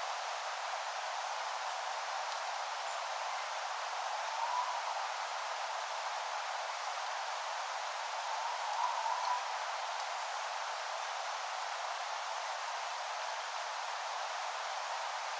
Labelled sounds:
Tawny Owl (Strix aluco)
- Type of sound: call